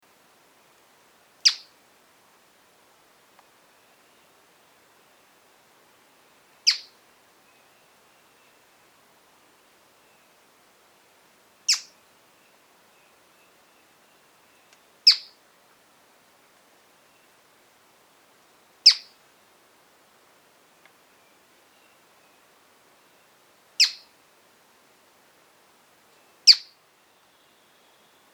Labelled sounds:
Ash-colored Tapaculo (Myornis senilis)
- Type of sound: call, song
- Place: Tapichalaca NR, Zamora Chinchipe, Ecuador
- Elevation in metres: 2600
- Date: 2018-03-30